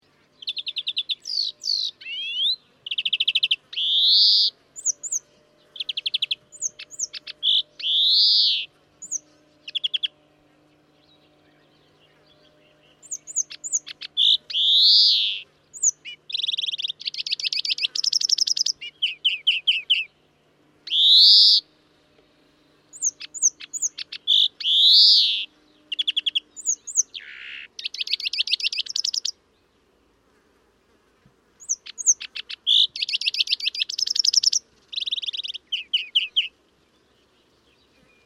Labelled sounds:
European Greenfinch (Chloris chloris)
- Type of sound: song
- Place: Bialowieza, Poland
- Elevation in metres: 170
- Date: 2012-05-18 00:00